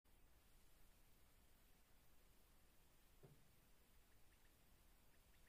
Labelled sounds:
Common Quail (Coturnix coturnix)
- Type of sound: song
- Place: Alingsås Municipality, Västra Götalands län, Sweden
- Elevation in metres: 100
- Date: 2020-07-17 00:00